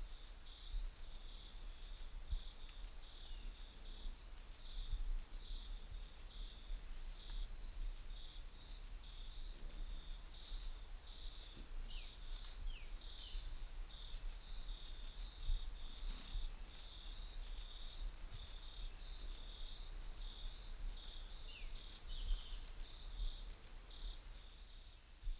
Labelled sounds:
Lesser Violetear (Colibri cyanotus)